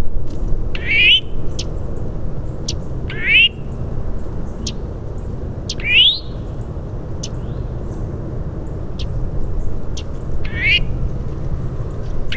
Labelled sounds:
Eastern Towhee (Pipilo erythrophthalmus)
- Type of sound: call